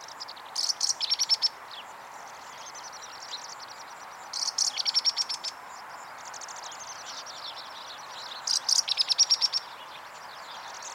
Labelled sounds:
Singing Bush Lark (Mirafra cantillans)
- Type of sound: song